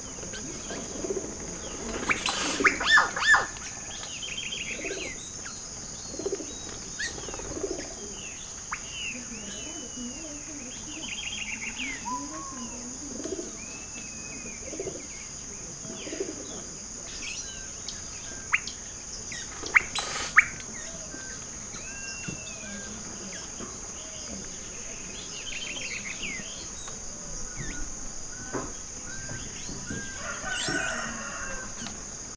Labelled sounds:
Yellow-rumped Cacique (Cacicus cela)
- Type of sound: song
- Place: Puerto Lopez, Rio Humea (meta), Colombia
- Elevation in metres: 100
- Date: 2010-10-11 09:22